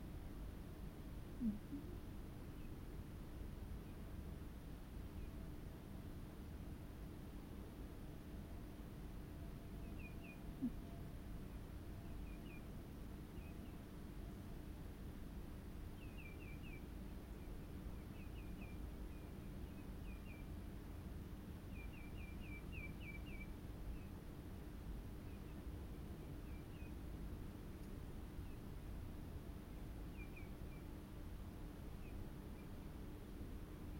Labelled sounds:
Common Greenshank (Tringa nebularia)
- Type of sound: nocturnal flight call
- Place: Kleve (near Weeze), Düsseldorf, Nordrhein-Westfalen, Germany
- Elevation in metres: 30
- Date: 2021-04-26 02:38